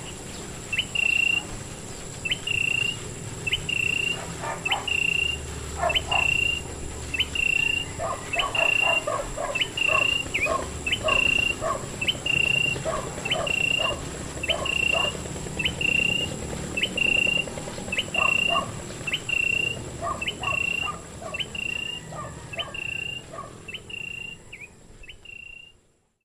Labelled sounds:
Grey-backed Tailorbird (Orthotomus derbianus)
- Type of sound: song